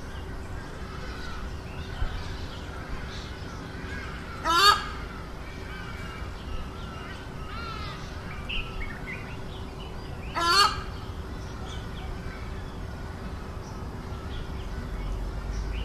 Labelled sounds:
Hadada Ibis (Bostrychia hagedash)
- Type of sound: call